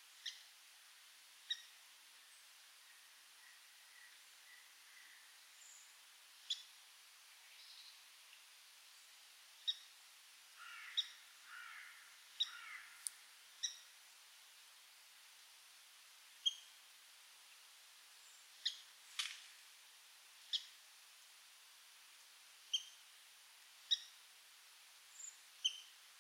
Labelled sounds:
Water Rail (Rallus aquaticus)
- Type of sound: call